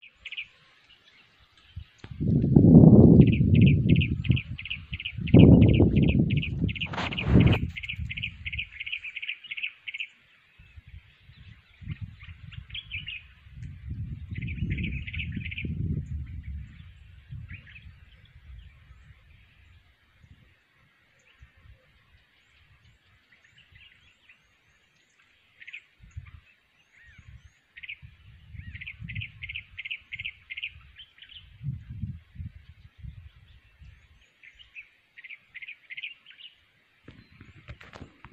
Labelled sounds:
Yellow-breasted Apalis (Apalis flavida)
- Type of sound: song
- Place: Mandegee farm, oloitoktok, Kenya
- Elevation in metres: 1500
- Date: 2020-08-16
- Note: foraging on a tree